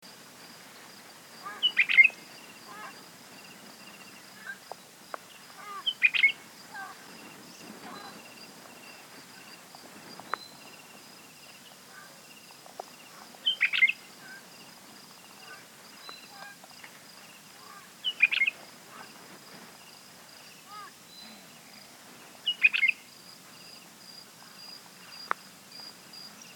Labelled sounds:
African Red-eyed Bulbul (Pycnonotus nigricans)
- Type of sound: song
- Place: Benfontijn Gamereserve, Lejweleputswa, Free State, South Africa
- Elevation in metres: 1200
- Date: 2013-01-17